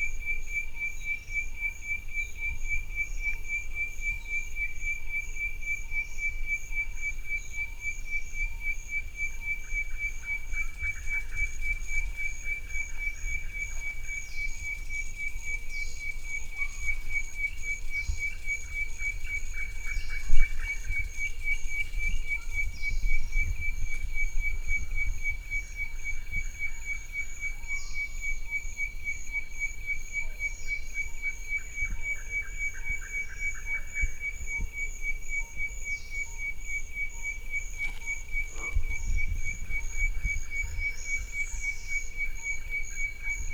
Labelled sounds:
Olive-green Camaroptera (Camaroptera chloronota)
- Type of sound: song